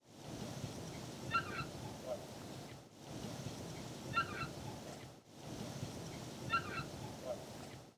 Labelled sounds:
Greater White-fronted Goose (Anser albifrons)
- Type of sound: flight call
- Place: Djäkneböle, Umeå, Västerbottens län, Sweden
- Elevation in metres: 40
- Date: 2020-04-11 18:00